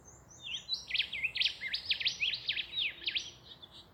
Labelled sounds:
Rufous Whistler (Pachycephala rufiventris)
- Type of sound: song
- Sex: male
- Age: adult
- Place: Aspley, Brisbane City, Queensland, Australia
- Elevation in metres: 30
- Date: 2019-10-10 08:59